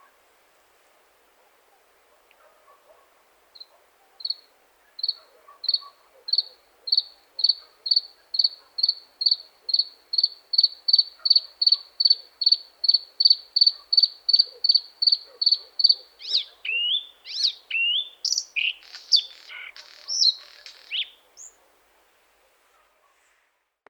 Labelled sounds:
Bluethroat (Luscinia svecica)
- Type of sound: song